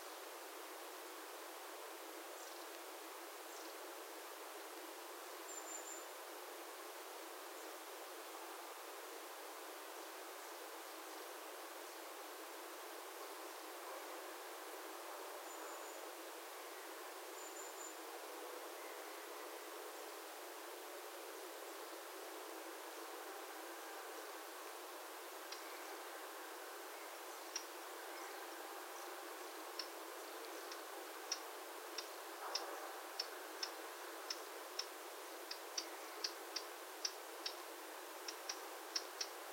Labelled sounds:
Eurasian Blackcap (Sylvia atricapilla)
- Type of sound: alarm call
- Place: Bobingen / Schwettinger -in Bayern, Germany
- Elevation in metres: 516
- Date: 2018-09-06